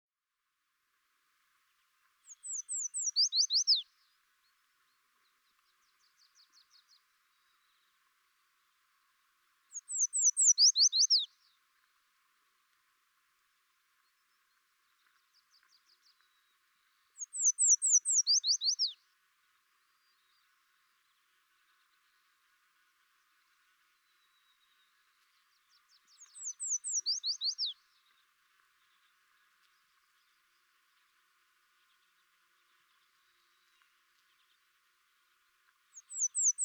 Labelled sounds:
American Yellow Warbler (Setophaga aestiva)
- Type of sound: song
- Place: Nome, Nome Census Area, Alaska, United States
- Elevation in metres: 0
- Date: 2017-06-06 09:19